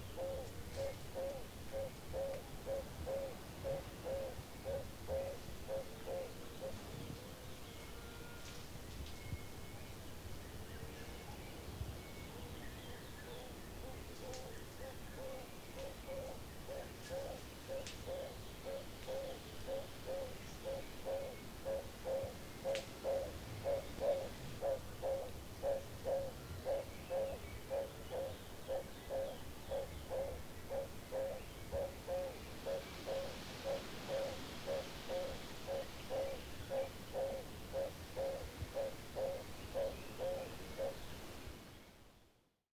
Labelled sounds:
Narina Trogon (Apaloderma narina)